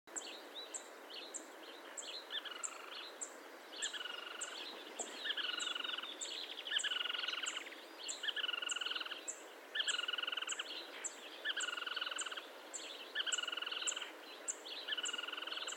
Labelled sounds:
Tschudi's Tapaculo (Scytalopus acutirostris)
- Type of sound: song
- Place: Santa Barbara, Sector San Martin, PN Yanachaga-Chemillen, Pasco, Peru
- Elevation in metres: 3450
- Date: 2010-08-20 5:59
- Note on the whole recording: starts off with the tapaculo and continues with other birds, including mystery 1487 Recorded on a CORBIDI expedition